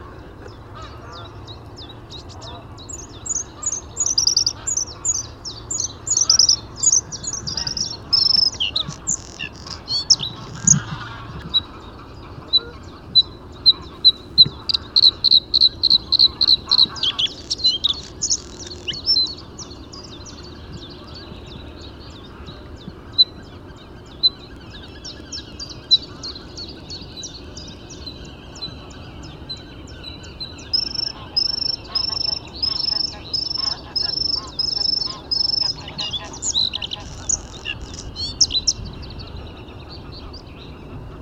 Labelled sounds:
Bluethroat (Luscinia svecica)
- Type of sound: song